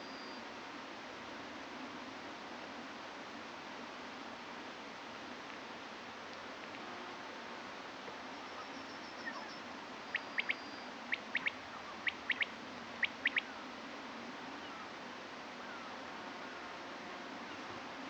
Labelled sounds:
Common Quail (Coturnix coturnix)
- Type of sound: song